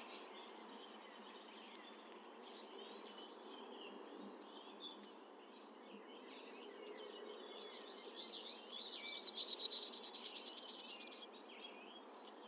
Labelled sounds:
Prairie Warbler (Setophaga discolor)
- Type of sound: song